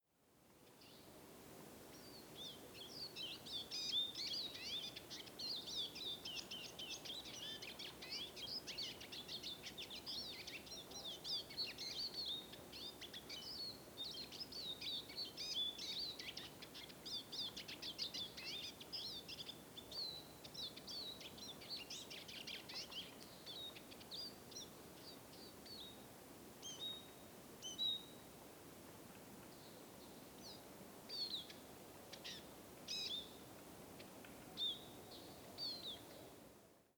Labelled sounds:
Eurasian Siskin (Spinus spinus)
- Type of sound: call, flight call, subsong
- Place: Gmina Wyry (near Wyry), Powiat mikołowski, Śląskie, Poland
- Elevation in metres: 260
- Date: 2021-03-02 16:12